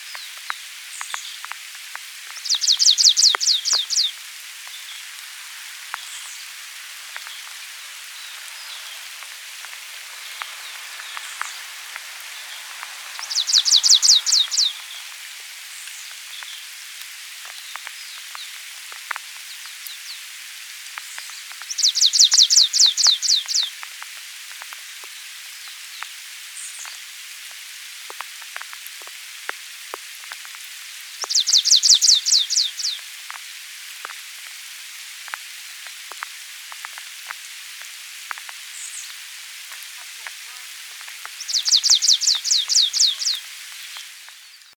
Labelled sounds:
Stripe-tailed Yellow Finch (Sicalis citrina)
- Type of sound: song